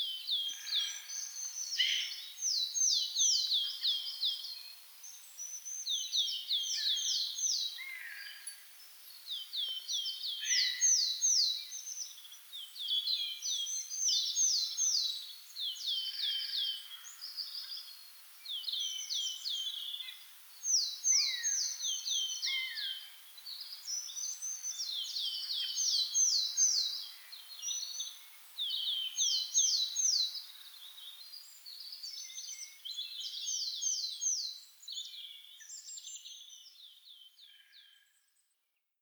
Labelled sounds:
Willow Tit (Poecile montanus)
- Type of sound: song